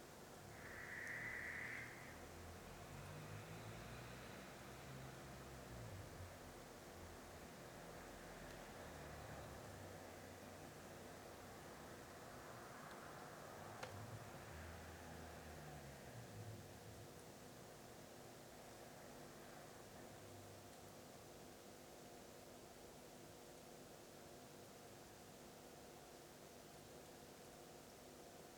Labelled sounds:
Western Barn Owl (Tyto alba)
- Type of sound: nocturnal flight call